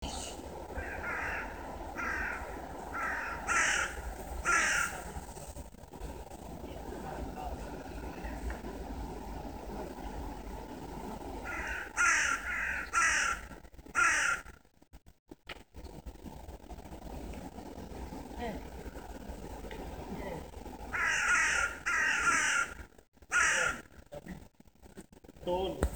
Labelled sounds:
Hooded Crow (Corvus cornix)
- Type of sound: call, flight call
- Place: Masala, Kirkkonummi, Uusimaa, Finland
- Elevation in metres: 40
- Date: 2015-10-29 12:15